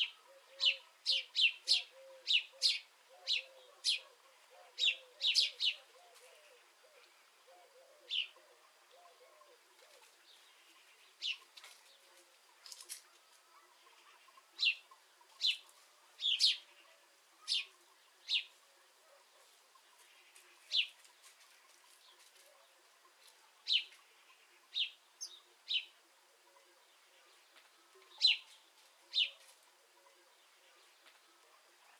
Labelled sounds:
House Sparrow (Passer domesticus)